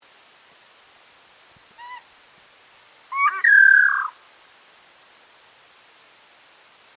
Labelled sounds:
Hooded Grebe (Podiceps gallardoi)
- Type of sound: song
- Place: Laguna LA5, Meseta Lago Buenos Aires, Santa Cruz, Argentina
- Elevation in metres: 1400
- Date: 2018-01-09 12:00
- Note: About 40ft away on lagoon in remote Patagonian steppe